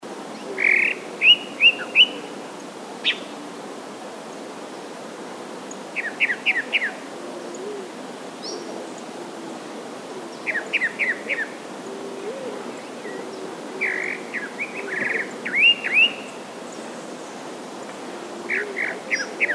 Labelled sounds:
Tropical Mockingbird (Mimus gilvus)
- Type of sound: song
- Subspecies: tolimensis
- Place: Pichincha: Conjunto Los Agaves, Tumbaco, Ecuador
- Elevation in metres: 2367
- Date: 2019-09-18 13:54
- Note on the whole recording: Singing from very top of tall Eucalyptus